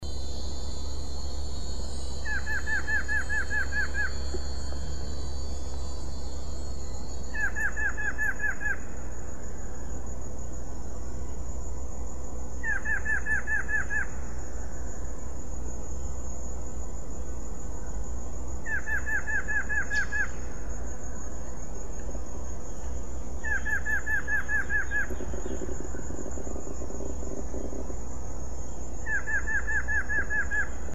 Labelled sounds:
Variable Antshrike (Thamnophilus caerulescens)
- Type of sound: call
- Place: Sitio Alegria - Guaratuba - PR, Brazil
- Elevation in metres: 0
- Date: 2007-01-26 09:24